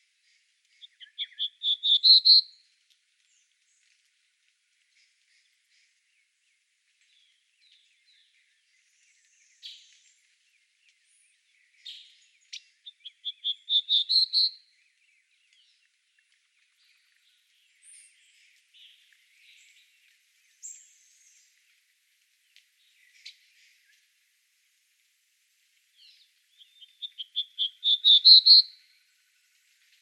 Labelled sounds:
Grey-and-gold Warbler (Myiothlypis fraseri)
- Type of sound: song
- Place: Loja: Reserva Jorupe ca. 4 km E Macará, Ecuador
- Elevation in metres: 600
- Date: 2015-07-12 09:00